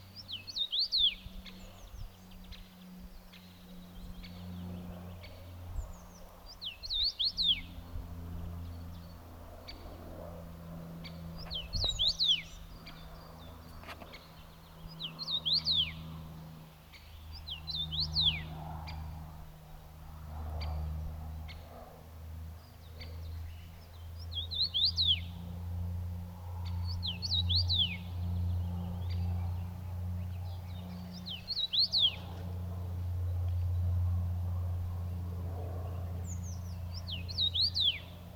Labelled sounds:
Common Rosefinch (Carpodacus erythrinus)
- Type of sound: song
- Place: Kolsätt, Jollars, Sweden
- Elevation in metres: 360
- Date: 2021-05-24 11:30